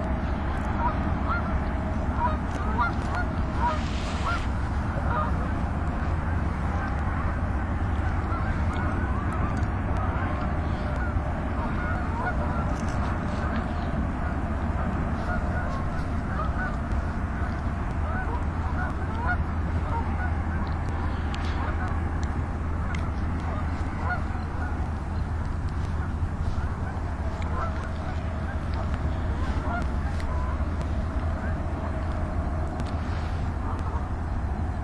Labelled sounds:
Canada Goose (Branta canadensis)
- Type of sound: call